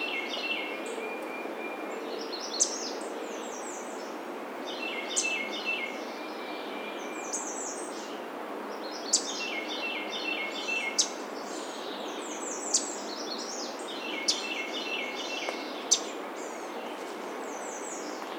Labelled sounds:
Wilson's Warbler (Cardellina pusilla)